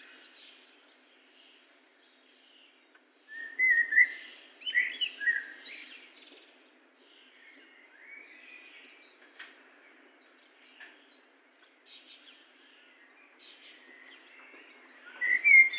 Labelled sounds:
Common Blackbird (Turdus merula)
- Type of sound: song